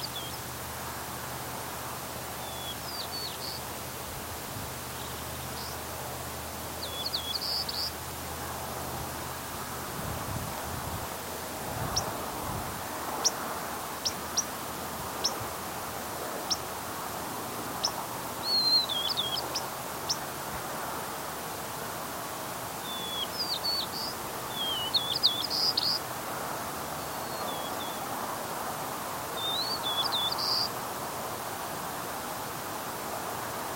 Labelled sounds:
White-crowned Sparrow (Zonotrichia leucophrys)